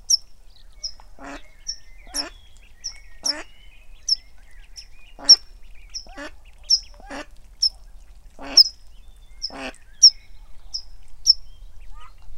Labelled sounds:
Meadow Pipit (Anthus pratensis)
- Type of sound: alarm call